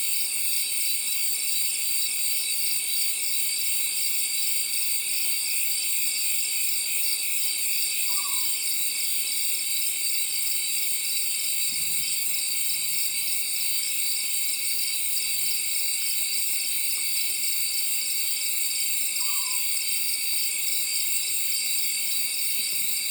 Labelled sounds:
African Scops Owl (Otus senegalensis)
- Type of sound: call